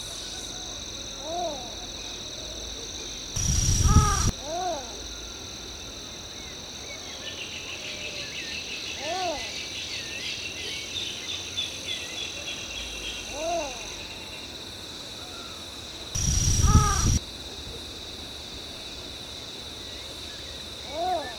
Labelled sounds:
Least Bittern (Ixobrychus exilis)
- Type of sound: call
- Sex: female, male
- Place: Agronomia UFGO - Rio Meia Ponte/Córrego Samambaia., Brazil
- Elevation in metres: 800
- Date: 2016-10-28 06:00
- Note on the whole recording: macho e Femea expostos sobre uma espessa formação de plantas aquáticas ( taboas e cruz-de-malta) vegetando no corrego Samambaia - Agronomia UFGO - Primeiro registro no estado de Goiás em som e foto da espécie. ( Obs: A vocalização da fêmea é por PB)